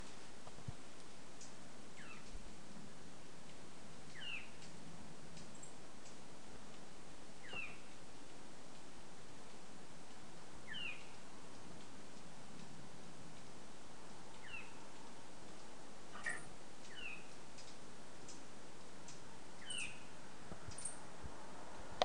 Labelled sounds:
Veery (Catharus fuscescens)
- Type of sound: call
- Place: Forneys Creek (near Bryson City), Swain County, North Carolina, United States
- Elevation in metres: 1800
- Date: 2017-08-25 20:45
- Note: Lower-pitched vocalization (~3Khz) at 0:2, 0:4, 0:7, 0: 11, etc. The habitat is ~6000 ft, spruce-fir forest